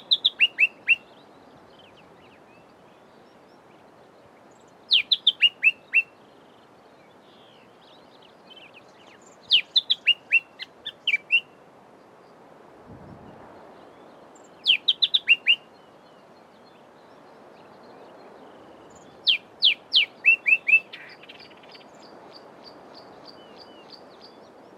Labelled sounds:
Chestnut-vented Warbler (Curruca subcoerulea)
- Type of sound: song